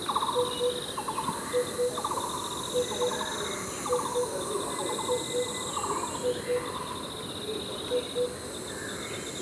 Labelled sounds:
Oriental Cuckoo (Cuculus optatus)
- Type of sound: song
- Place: Zhongliao Township, Taiwan
- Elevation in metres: 600
- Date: 2020-05-15 08:00